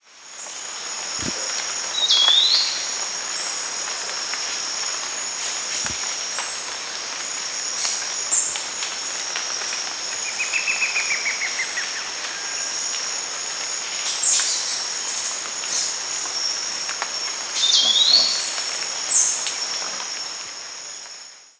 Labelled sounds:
Forest Elaenia (Myiopagis gaimardii)
- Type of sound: call
- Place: Roura, Montagne des Chevaux, French Guiana
- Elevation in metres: 110
- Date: 2020-01-01 08:30